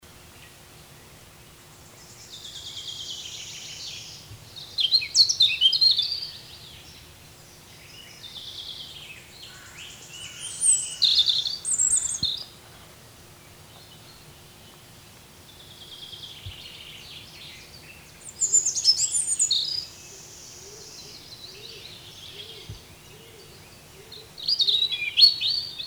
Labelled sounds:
European Robin (Erithacus rubecula)
- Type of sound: song
- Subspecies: rubecula
- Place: Hallands Väderö, Sweden
- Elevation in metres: 10
- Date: 2011-05-05 08:30